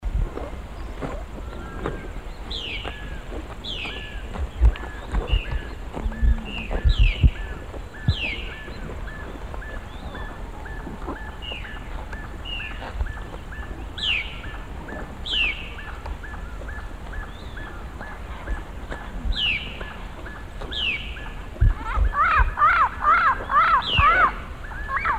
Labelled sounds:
Two-banded Puffbird (Hypnelus bicinctus)
- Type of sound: song
- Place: Finca La Pradera, Parroquia Remolinos, Municipio Puerto Lopez, Meta, Colombia
- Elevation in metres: 400
- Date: 2000-04-18